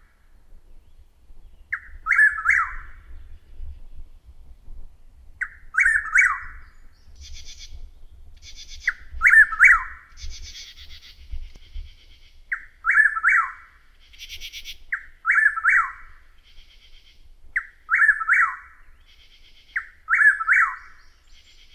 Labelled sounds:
Chuck-will's-widow (Antrostomus carolinensis)
- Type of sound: song